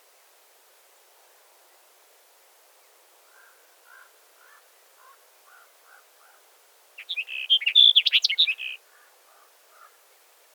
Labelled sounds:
Sagebrush Sparrow (Artemisiospiza nevadensis)
- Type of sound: song